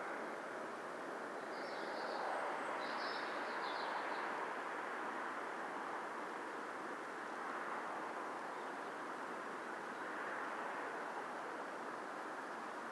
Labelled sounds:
European Nightjar (Caprimulgus europaeus)